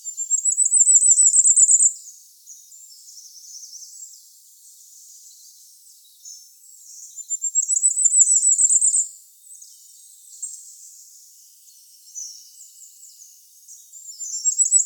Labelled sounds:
Common Firecrest (Regulus ignicapilla)
- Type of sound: song